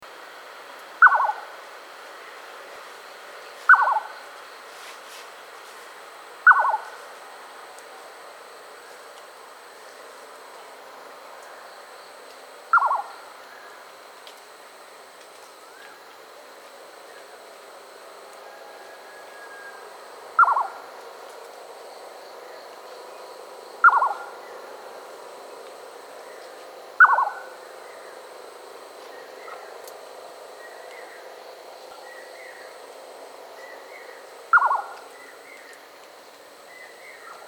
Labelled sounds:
Jerdon's Nightjar (Caprimulgus atripennis)
- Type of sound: song
- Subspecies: atripennis
- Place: Thattekad--The Hornbill Camp, Ernakulam County, Kerala, India
- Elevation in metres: 40
- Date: 2016-02-03 06:14